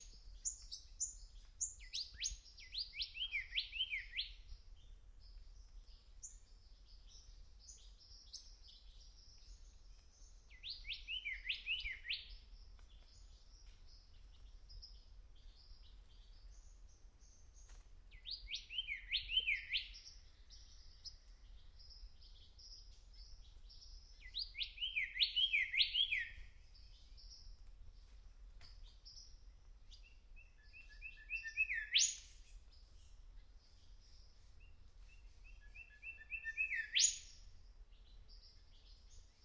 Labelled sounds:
Australian Golden Whistler (Pachycephala pectoralis)
- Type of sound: song
- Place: Duck Creek Road, Australia
- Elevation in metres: 900
- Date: 2011-09-07